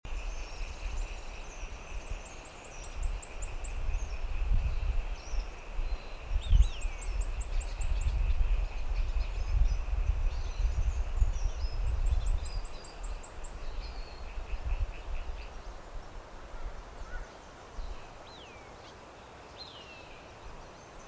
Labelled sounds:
Fawn-breasted Tanager (Pipraeidea melanonota)